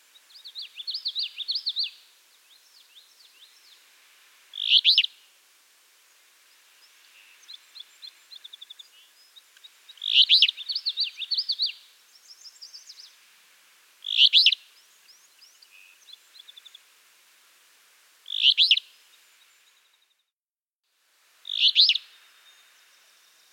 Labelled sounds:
Alder Flycatcher (Empidonax alnorum)
- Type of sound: song